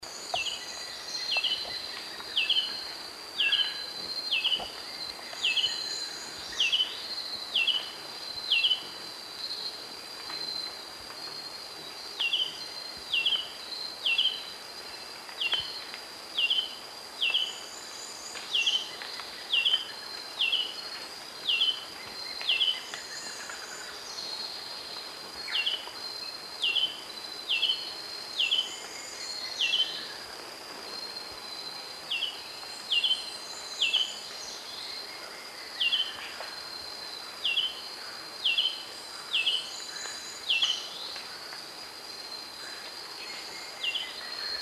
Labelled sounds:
Guianan Tyrannulet (Zimmerius acer)
- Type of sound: dawn song
- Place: Estação Ecológica de Murici, Murici, Alagoas, Brazil
- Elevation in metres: 580
- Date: 2003-09-25 5:15
- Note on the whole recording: DCB 455-20